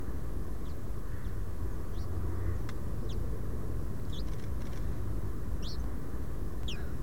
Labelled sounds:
Twite (Linaria flavirostris)
- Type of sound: flight call
- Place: Hunmanby Gap, North Yorkshire, England, United Kingdom
- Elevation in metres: 50
- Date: 2021-10-25 08:00